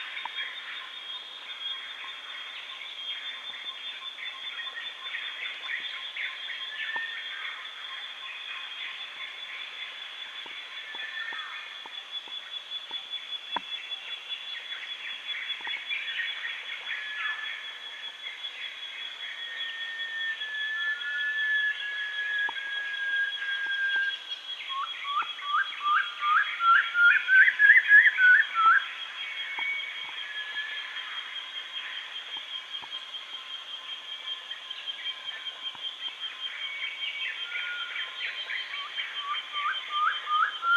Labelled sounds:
Blue-shouldered Robin-Chat (Cossypha cyanocampter)
- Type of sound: song